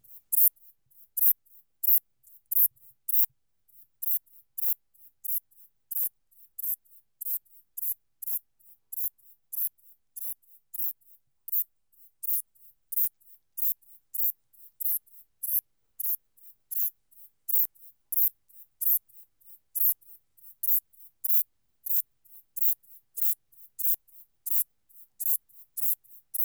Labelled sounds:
Ephippiger diurnus
- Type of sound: calling song
- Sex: male
- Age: adult
- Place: Posbank, Netherlands
- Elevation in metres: 90
- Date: 1993-09-11
- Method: studio recording
- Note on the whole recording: m,ind.1,roep, 10cm, in bak+lamp, 26°C, setting:3